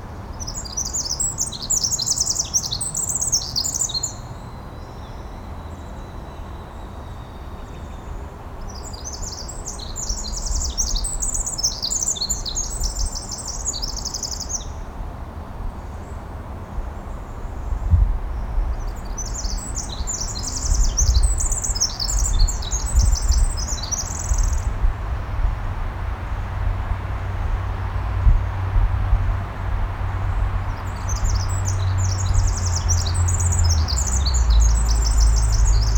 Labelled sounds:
Pacific Wren (Troglodytes pacificus)
- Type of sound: song